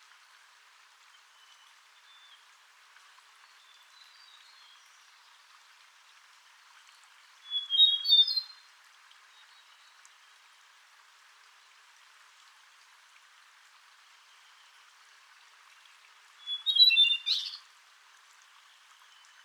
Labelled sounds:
White-tailed Robin (Myiomela leucura)
- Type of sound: song